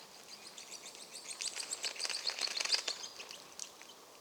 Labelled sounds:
Red Crossbill (Loxia curvirostra)
- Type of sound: alarm call, call
- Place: Gambaiseuil, Yvelines, Île-de-France, France
- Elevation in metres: 150
- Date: 2019-12-28 09:00